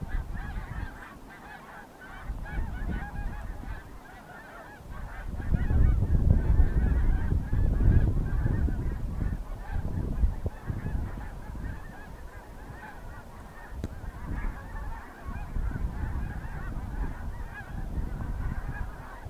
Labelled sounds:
Snow Goose (Anser caerulescens)
- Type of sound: flight call